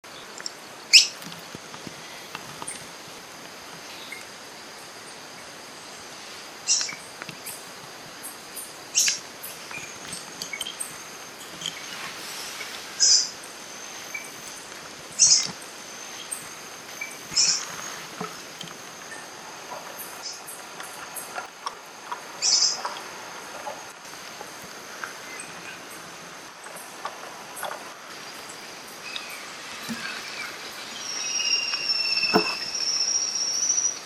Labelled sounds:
White-throated Spadebill (Platyrinchus mystaceus)
- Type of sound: song
- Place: São Francisco de Paula, FLONA, Rio Grande do Sul, Brazil
- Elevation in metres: 900
- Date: 2018-03-05 10:25